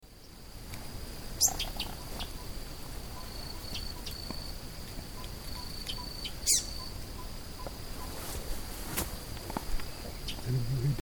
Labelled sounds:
Rwenzori Batis (Batis diops)
- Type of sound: call
- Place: Kibira Forest NP (Teza), Burundi
- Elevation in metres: 1480
- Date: 2011-02-06 11:00